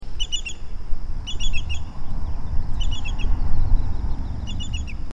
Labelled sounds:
Greater Yellowlegs (Tringa melanoleuca)
- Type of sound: alarm call
- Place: Minatitlan, refineria de SAnta Alejandrina, Veracruz, Mexico
- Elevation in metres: 40
- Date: 2013-03-13 07:30
- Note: Bird flying over